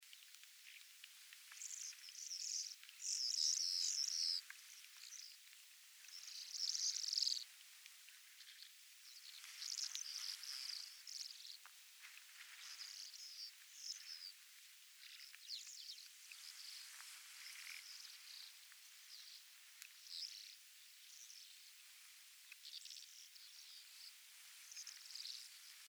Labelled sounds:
Calandra Lark (Melanocorypha calandra)
- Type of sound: call, song
- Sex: male
- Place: Shirvan National Park, Azerbaijan
- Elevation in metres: -30
- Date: 2022-03-02 09:30